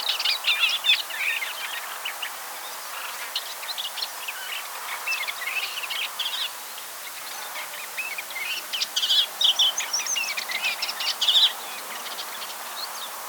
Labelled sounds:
Eastern Olivaceous Warbler (Iduna pallida)
- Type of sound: song